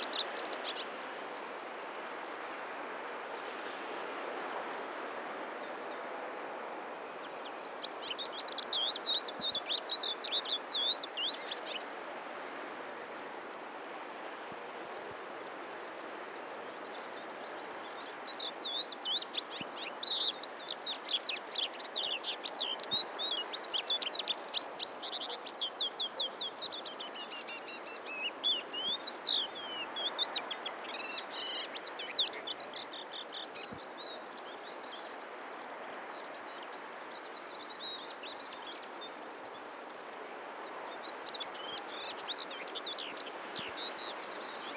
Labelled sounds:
Thekla's Lark (Galerida theklae)
- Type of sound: song